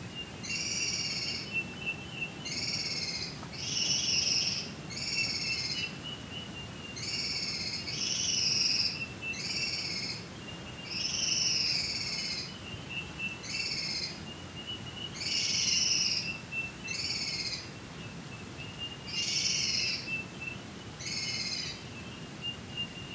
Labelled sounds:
Brown-rumped Tapaculo (Scytalopus latebricola)
- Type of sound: call